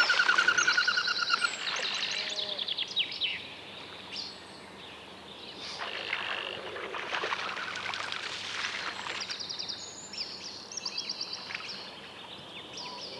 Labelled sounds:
Common Goldeneye (Bucephala clangula)
- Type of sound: call